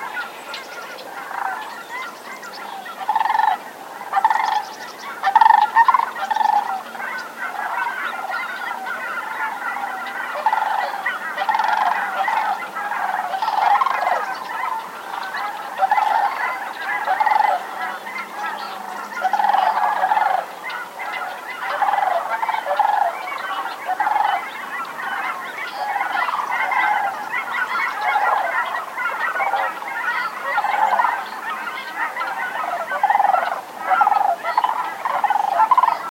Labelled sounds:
Sandhill Crane (Antigone canadensis)
- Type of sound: call